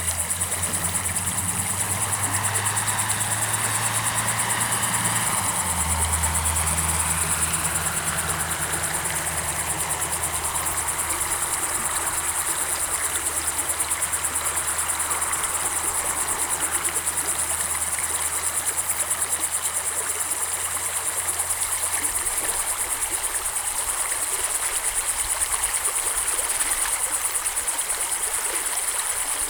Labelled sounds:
Upland Green Bush-cricket (Tettigonia cantans)
- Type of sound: calling song